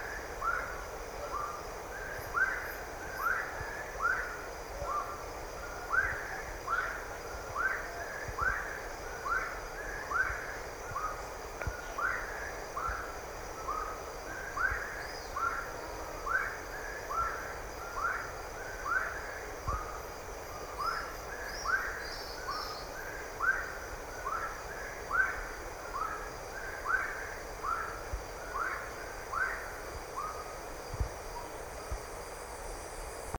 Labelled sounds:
Slaty-breasted Wood Rail (Aramides saracura)